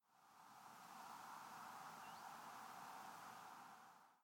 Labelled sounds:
Willow Warbler (Phylloscopus trochilus)
- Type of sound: nocturnal flight call
- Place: Panazol, Haute-Vienne, Nouvelle-Aquitaine, France
- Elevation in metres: 300
- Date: 2023-09-22 23:36